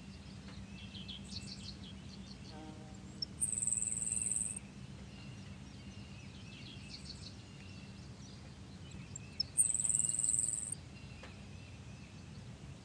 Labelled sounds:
Grasshopper Sparrow (Ammodramus savannarum)
- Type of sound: song